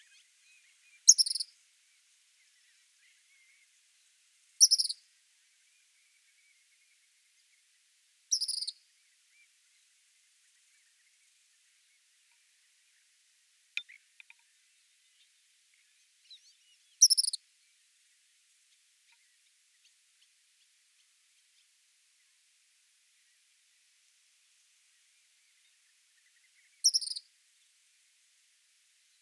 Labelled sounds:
Tropical Kingbird (Tyrannus melancholicus)
- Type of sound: call
- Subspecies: satrapa
- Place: Paredones, Ahome, Sinaloa, Mexico
- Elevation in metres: 0
- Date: 2020-07-06 07:00